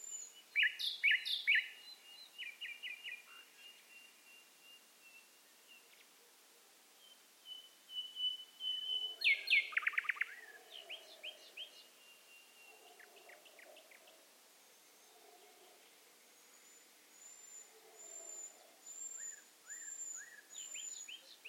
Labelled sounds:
Common Nightingale (Luscinia megarhynchos)
- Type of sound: song